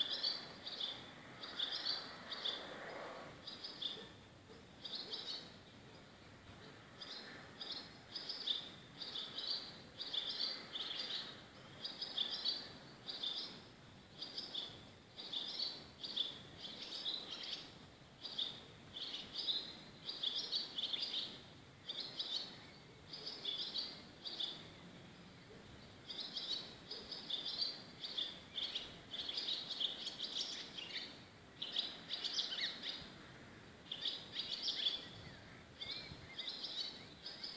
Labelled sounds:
Barn Swallow (Hirundo rustica)
- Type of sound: call